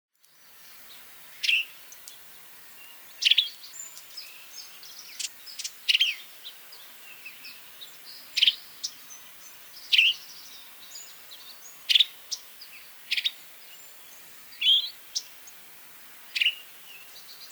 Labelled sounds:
Western Tanager (Piranga ludoviciana)
- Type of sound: call
- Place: Bird and Butterfly Garden, Tijuana River Valley Regional Park, San Diego Co, California, United States
- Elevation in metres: 10
- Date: 2022-01-17 07:26